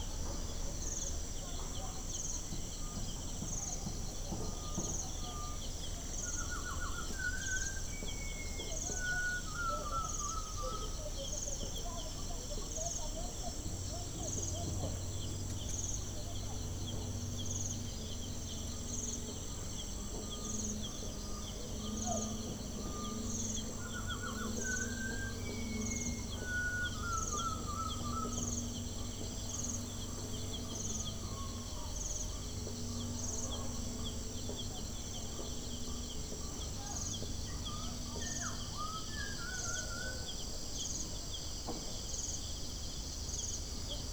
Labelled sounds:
Blue-shouldered Robin-Chat (Cossypha cyanocampter)
- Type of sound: song